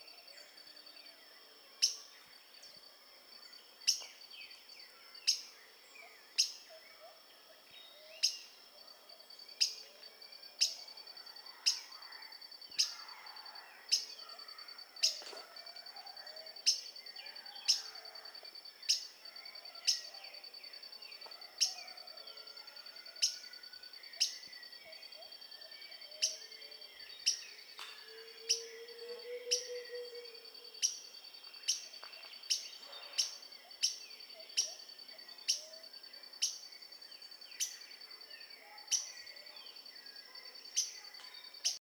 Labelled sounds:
Rufous-breasted Leaftosser (Sclerurus scansor)
- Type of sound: alarm call